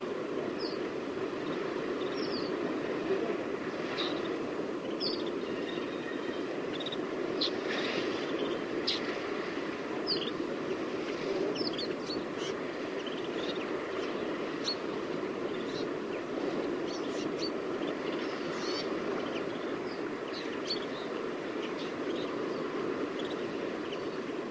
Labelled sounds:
Snow Bunting (Plectrophenax nivalis)
- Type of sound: call
- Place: Landsort, Sweden
- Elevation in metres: 60
- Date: 2012-10-22
- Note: Calls from migrating bird overhead